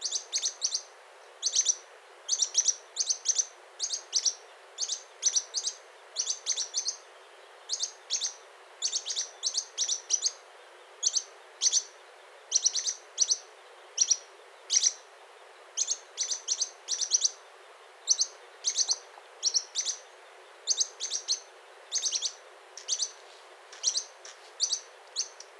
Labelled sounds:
Pallid Spinetail (Cranioleuca pallida)
- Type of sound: call